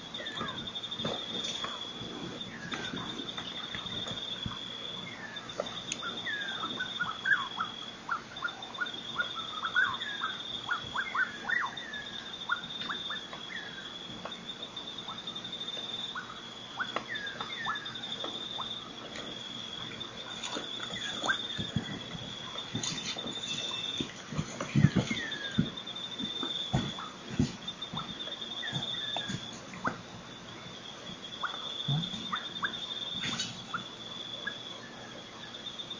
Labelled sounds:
Pauraque (Nyctidromus albicollis)
- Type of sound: calls? song?